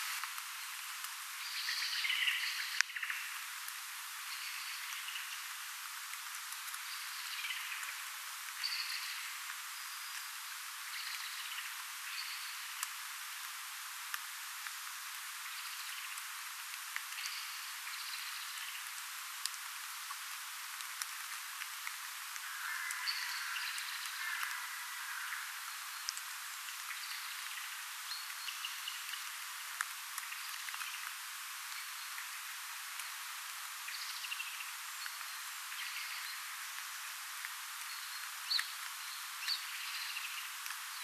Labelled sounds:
Common Blackbird (Turdus merula)
- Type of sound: call
- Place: Augsburg, Haunstetten-Ost, Siebentischwald, Germany
- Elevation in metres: 500
- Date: 2016-01-01 08:30